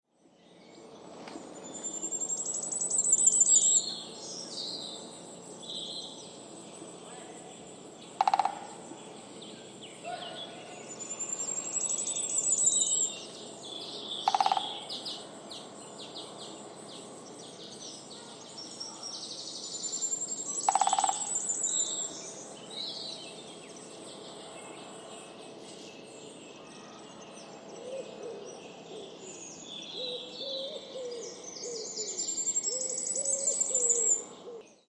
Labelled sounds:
Common Firecrest (Regulus ignicapilla)
- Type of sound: song
- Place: Touza das Aceñas, O Carreirón, Arousa, Pontevedra, Galicia, Spain
- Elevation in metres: 0
- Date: 2022-04-30 12:30